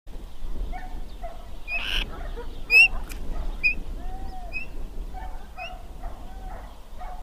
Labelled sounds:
Black-winged Kite (Elanus caeruleus)
- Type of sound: call, flight call
- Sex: female, male
- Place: espartinas, sevilla, andalucía, Spain
- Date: 2017-01-07